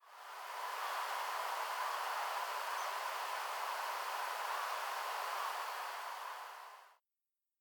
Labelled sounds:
Tree Pipit (Anthus trivialis)
- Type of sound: nocturnal flight call
- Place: Stockholm, Stockholm Municipality, Stockholms län, Sweden
- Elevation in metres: 40
- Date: 2020-08-17 03:00